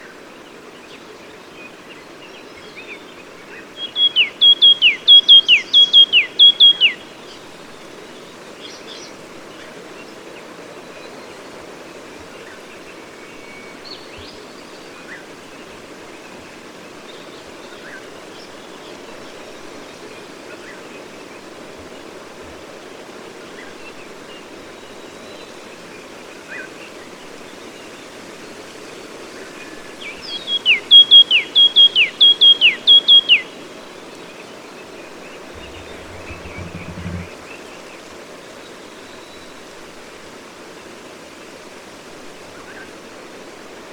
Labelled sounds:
Yellow-cheeked Tit (Machlolophus spilonotus)
- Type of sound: song
- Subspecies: rex
- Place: Nanling NNR, Shaoguan, Guangdong, China
- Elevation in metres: 1350
- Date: 2001-04-28 12:00